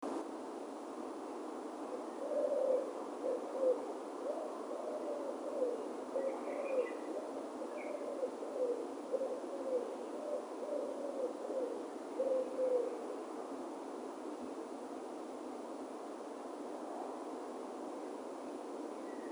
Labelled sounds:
Common Wood Pigeon (Columba palumbus)
- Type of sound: song
- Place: Augsburg, Hugenotten Weg -7brusta.nihol, Germany
- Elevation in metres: 500
- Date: 2016-07-07 20:00
- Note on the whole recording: in mixed forest -- sound was trapped -{habi III} datas for 06.07.2016 this habitat-locality>> sunset: 21:16:56 p.m. civil twilight: 21:57:43 p.m. -- 04:42:15 a.m